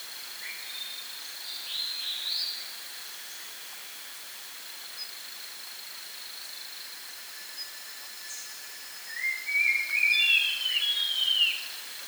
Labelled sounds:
Sulawesi Babbler (Pellorneum celebense)